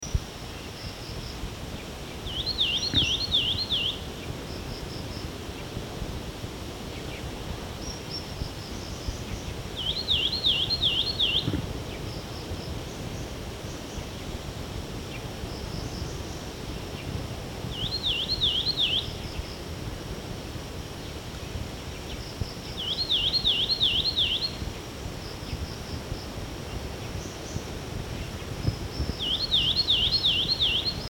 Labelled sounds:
Palawan Tit (Pardaliparus amabilis)
- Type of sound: song
- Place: St. Pauls National Park, Palawan, Philippines
- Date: 1994-01-03